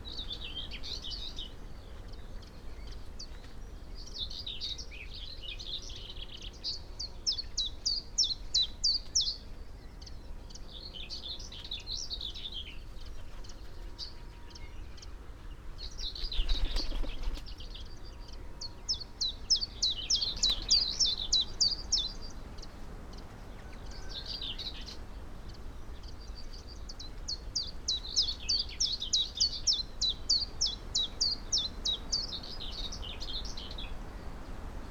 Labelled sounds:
Common Chiffchaff (Phylloscopus collybita)